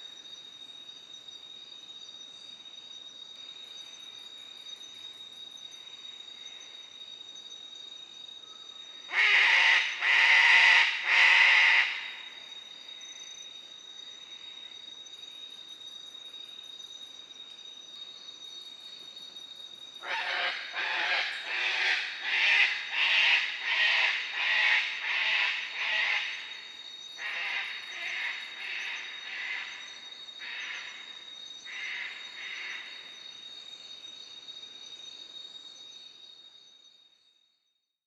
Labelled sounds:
Sulphur-crested Cockatoo (Cacatua galerita)
- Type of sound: call